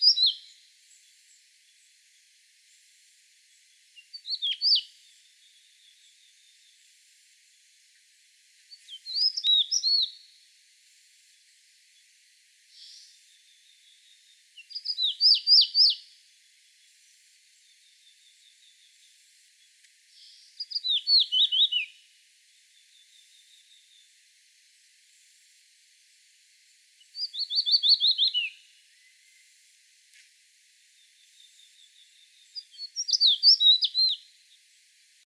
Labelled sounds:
Grey Bush Chat (Saxicola ferreus)
- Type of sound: song